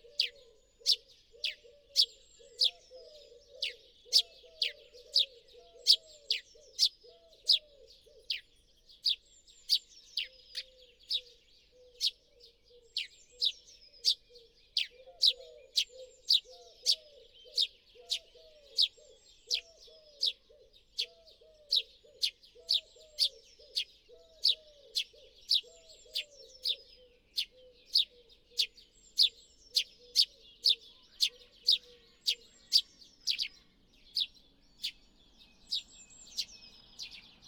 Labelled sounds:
Eurasian Tree Sparrow (Passer montanus)
- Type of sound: call